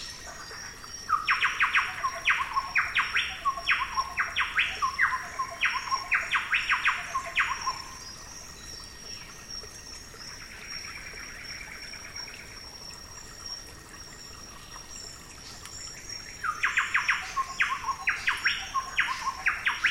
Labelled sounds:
Chowchilla (Orthonyx spaldingii)
- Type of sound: song